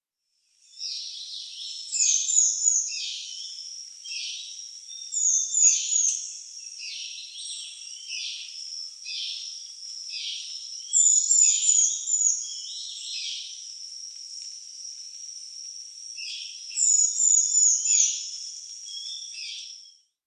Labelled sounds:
White-eyed Stipplethroat (Epinecrophylla leucophthalma)
- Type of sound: call
- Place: Pantiacolla Lodge, Madre de Dios, Peru
- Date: 2009-07-28 06:30
- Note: ID certainty 90%. (Archiv. tape 545 side A track 116 seq. A)